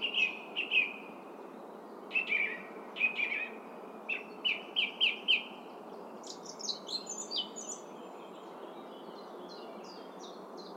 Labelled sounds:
Song Thrush (Turdus philomelos)
- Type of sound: song